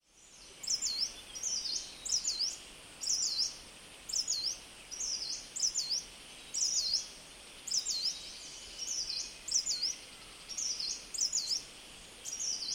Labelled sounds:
Davison's Leaf Warbler (Phylloscopus intensior)
- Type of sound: call
- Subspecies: muleyitensis
- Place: track to Yay Ayekan reservoir, near Kalaw, Myanmar
- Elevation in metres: 1400
- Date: 2016-04-04 09:30
- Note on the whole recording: Bird apparently carrying nesting material and calling loudly from tree over track